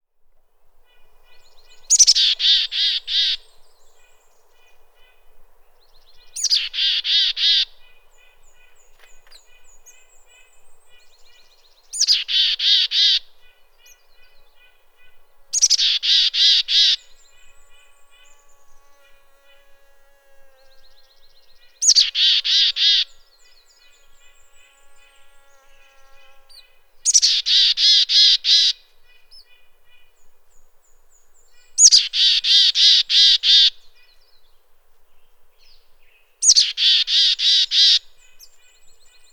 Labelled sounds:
Mountain Chickadee (Poecile gambeli)
- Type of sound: call
- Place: May Lake, Yosemite NP, California, United States
- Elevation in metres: 2700
- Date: 2007-07-02 06:55